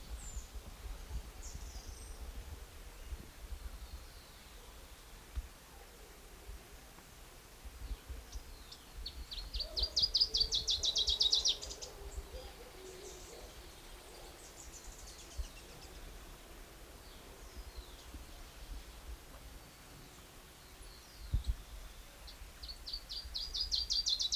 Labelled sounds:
Black-crested Warbler (Myiothlypis nigrocristata)
- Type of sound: song